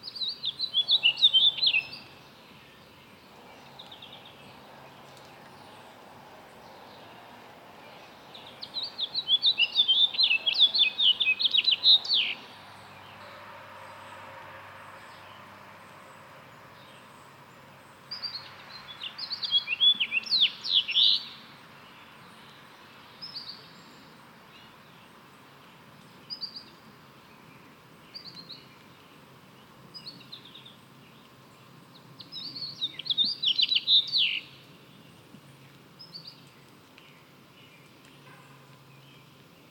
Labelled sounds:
House Finch (Haemorhous mexicanus)
- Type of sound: song